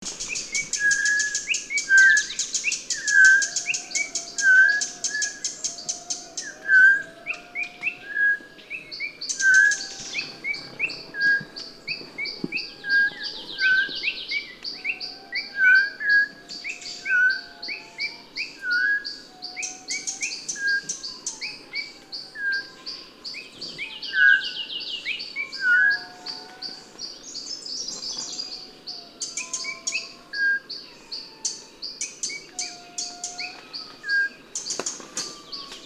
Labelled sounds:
White-headed Vanga (Artamella viridis)
- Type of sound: song
- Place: Moramanga, Toamasina, Madagascar
- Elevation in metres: 950
- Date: 2010-11-18 07:30